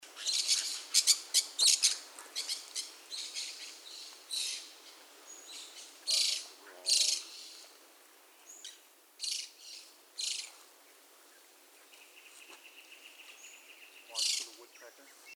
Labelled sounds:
Maroon-bellied Parakeet (Pyrrhura frontalis)
- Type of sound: call
- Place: Caetes, Espirito Santo, Brazil
- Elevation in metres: 1150
- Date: 2006-10-26 09:30
- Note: Calls from a flyby group